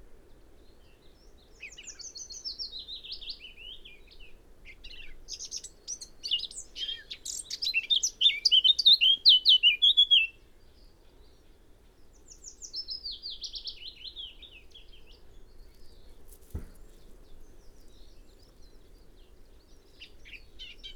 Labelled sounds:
Eurasian Blackcap (Sylvia atricapilla)
- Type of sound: song